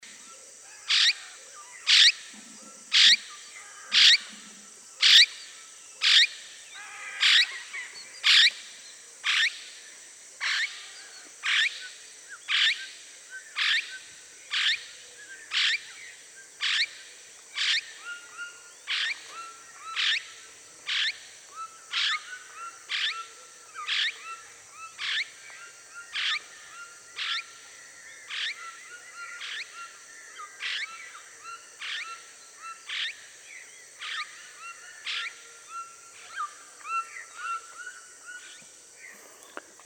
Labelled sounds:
Blue-headed Parrot (Pionus menstruus)
- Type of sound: flight call
- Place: Cristalino Jungle Lodge, MT, Brazil
- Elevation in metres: 260
- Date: 2003-11-27 16:48